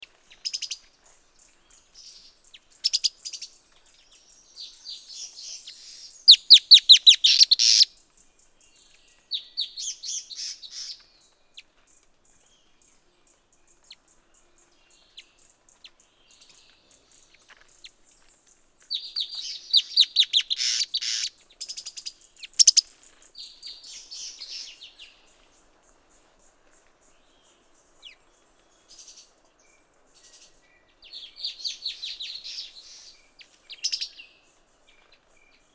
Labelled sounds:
Streak-headed Antbird (Drymophila striaticeps)
- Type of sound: call, duet, song
- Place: Chical road, Carchi, Ecuador
- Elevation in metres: 2150
- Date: 2011-08-01 07:40
- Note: Admin note:originally uploaded as Drymophila caudata caudata natural vocalization; song duet from a pair of birds, and some calls mostly from the female of the pair. The focus of this recording is mostly on the female bird